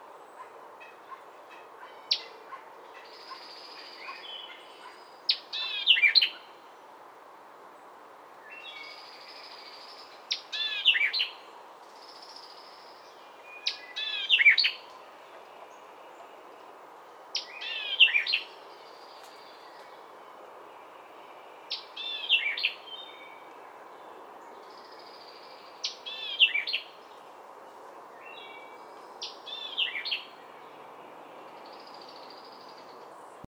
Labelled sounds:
White-eyed Vireo (Vireo griseus)
- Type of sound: song